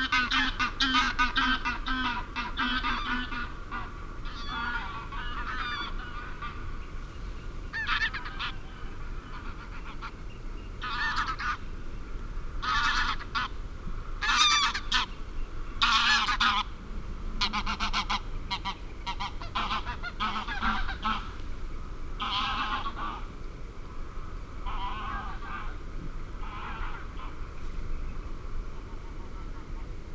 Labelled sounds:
Greylag Goose (Anser anser)